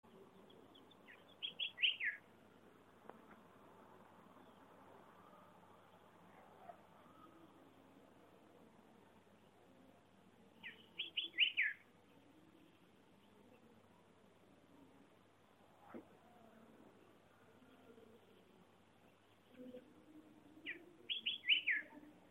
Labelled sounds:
Olivaceous Saltator (Saltator olivascens)
- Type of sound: song
- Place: Libano, Tolima, Colombia
- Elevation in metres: 1600
- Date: 2013-05-06 15:00